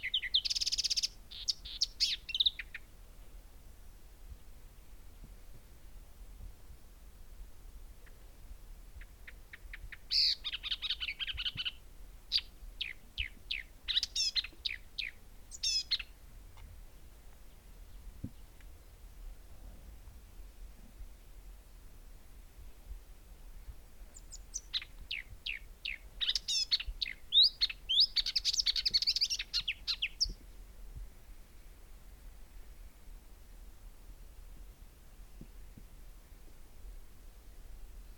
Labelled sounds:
Marsh Warbler (Acrocephalus palustris)
- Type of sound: song